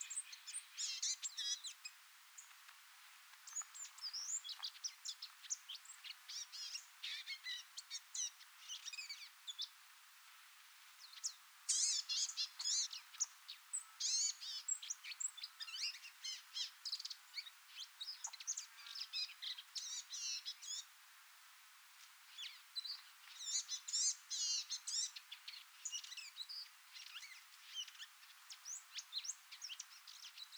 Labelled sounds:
Blue-grey Gnatcatcher (Polioptila caerulea)